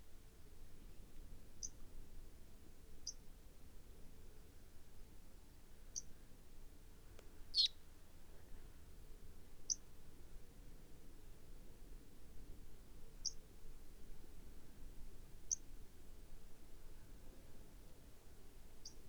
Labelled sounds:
Corn Bunting (Emberiza calandra)